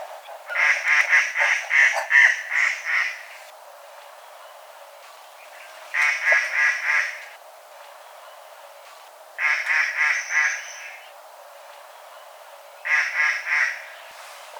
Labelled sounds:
Grey Treepie (Dendrocitta formosae)
- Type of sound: call
- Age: adult
- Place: Tinsukia (near Digboi), Upper Assam Division, Assam, India
- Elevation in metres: 190
- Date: 2024-02-10 08:00